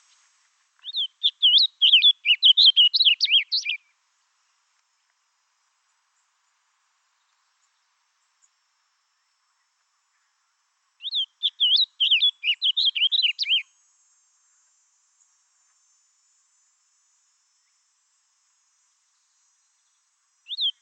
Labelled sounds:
Grey-crowned Yellowthroat (Geothlypis poliocephala)
- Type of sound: song
- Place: Las Coloradas Rd, Yucatan, Mexico
- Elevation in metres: 10
- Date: 2016-08-19 07:30